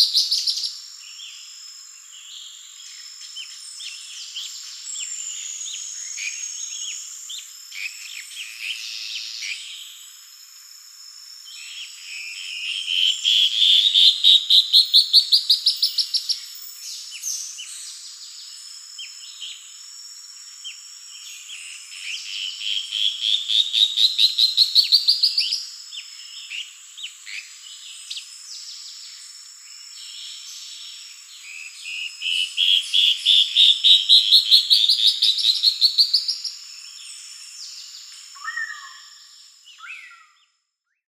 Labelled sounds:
Dusky-throated Antshrike (Thamnomanes ardesiacus)
- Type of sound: song